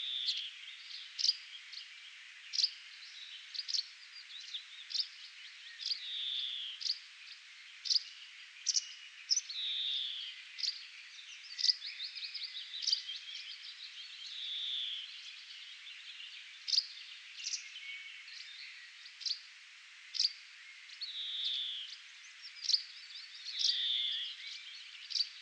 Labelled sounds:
White Wagtail (Motacilla alba)
- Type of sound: call
- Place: Falsterbo bird observatory and ringing station, Sweden
- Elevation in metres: 8
- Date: 2010-05-28 17:00
- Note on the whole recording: Two birds (a pair) walks on ground at breeding site